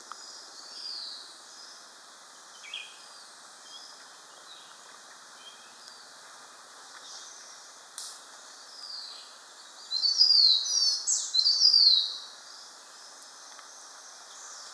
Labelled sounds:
Green Iora (Aegithina viridissima)
- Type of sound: song
- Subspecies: viridissima
- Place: Khlong Mon Substation, Khlong Saeng Wildlife Sanctuary, Suratthani Province, Thailand
- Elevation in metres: 100
- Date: 2016-03-15 08:10
- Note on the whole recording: Response to playback of Ashy Drongo call